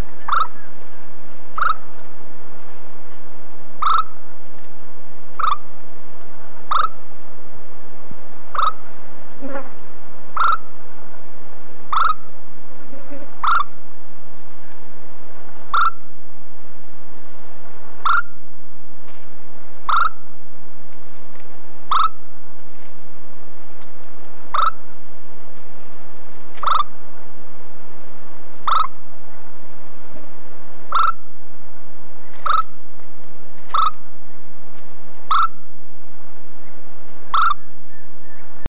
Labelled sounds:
Rufous-tailed Antthrush (Chamaeza ruficauda)
- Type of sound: call